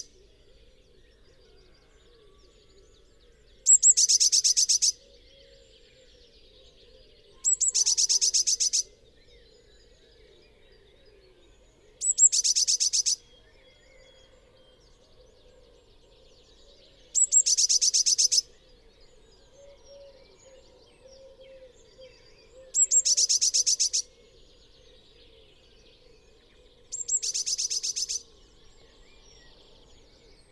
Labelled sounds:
Eurasian Blue Tit (Cyanistes caeruleus)
- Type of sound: call